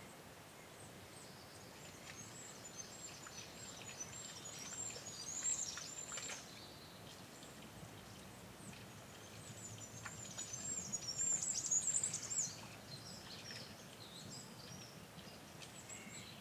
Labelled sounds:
Goldcrest (Regulus regulus)
- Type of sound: song